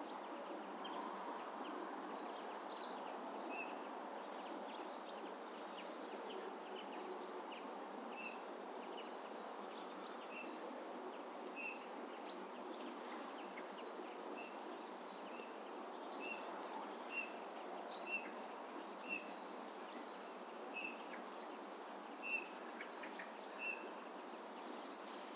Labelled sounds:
Eurasian Bullfinch (Pyrrhula pyrrhula)
- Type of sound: song